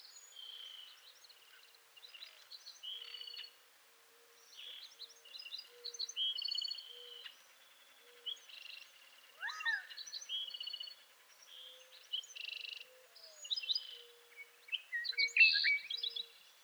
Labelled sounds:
Scott's Oriole (Icterus parisorum)
- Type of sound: song